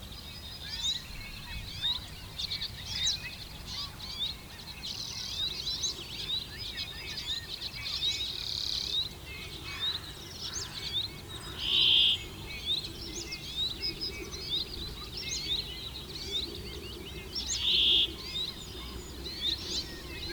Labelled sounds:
Brambling (Fringilla montifringilla)